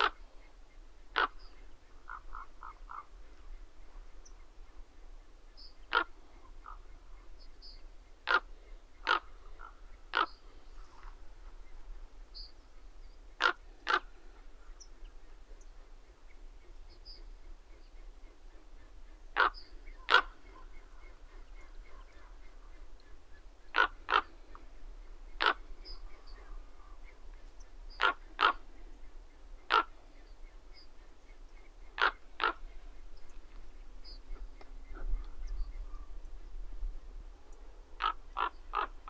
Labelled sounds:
Northern Raven (Corvus corax)